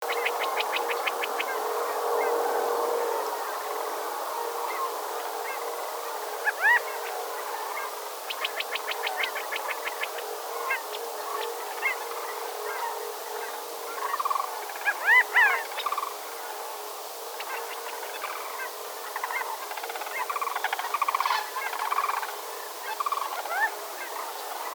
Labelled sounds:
California Quail (Callipepla californica)
- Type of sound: call
- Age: adult
- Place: NW Oak Island Rd, Sauvie Island, Multnomah County, Oregon, United States
- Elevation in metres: 10
- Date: 2019-11-06 11:53